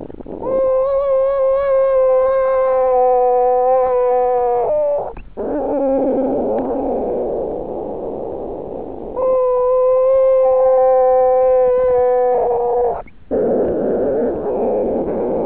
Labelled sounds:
Magenta Petrel (Pterodroma magentae)
- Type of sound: call